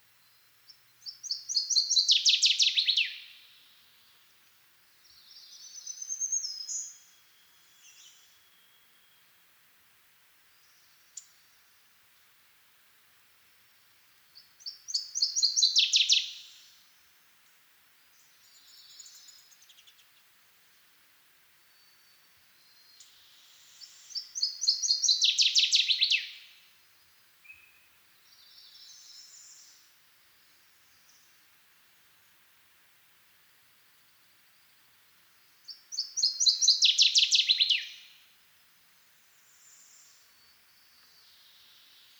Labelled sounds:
Northern Waterthrush (Parkesia noveboracensis)
- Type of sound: song